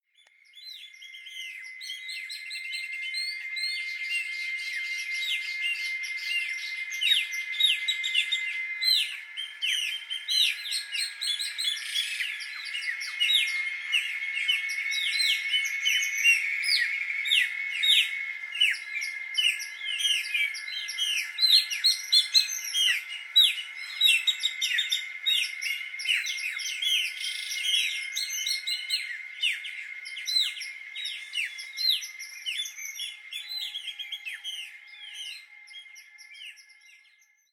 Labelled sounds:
Chopi Blackbird (Gnorimopsar chopi)
- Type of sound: song
- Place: Pousada do Parque, Chapada dos Guimares, Mato Grosso, Brazil
- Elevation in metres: 700
- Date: 2019-09-29 05:00